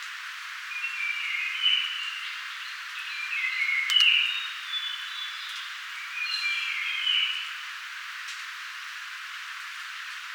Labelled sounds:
Dapple-throat (Arcanator orostruthus)
- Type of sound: song